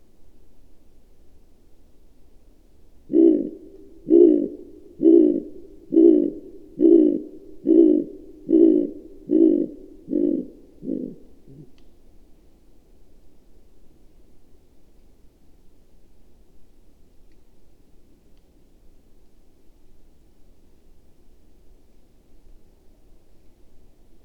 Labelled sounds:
Great Grey Owl (Strix nebulosa)
- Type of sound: song